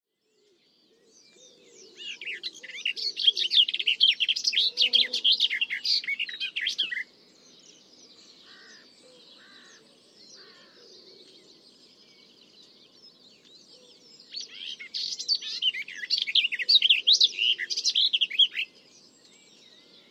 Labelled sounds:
Garden Warbler (Sylvia borin)
- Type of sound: song
- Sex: male
- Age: adult
- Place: Embalse da Fervenza, Brandomil, Zas, Galicia, Spain
- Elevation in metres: 280
- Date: 2023-06-11 09:00
- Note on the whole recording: Singing from a willow on the riverside